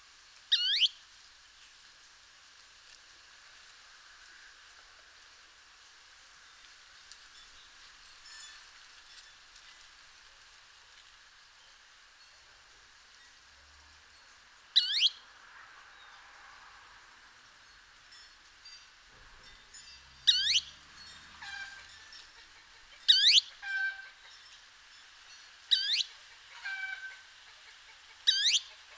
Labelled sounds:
Thick-billed Kingbird (Tyrannus crassirostris)
- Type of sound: call
- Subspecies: crassirostris
- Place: Oaxaca, San Augustin Etla, terreno de Golf, Mexico
- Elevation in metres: 1700
- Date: 2020-10-16 19:30
- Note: wildtronics mono amplified, tascam DR05 audacity normalized -10db, aufilter for low noise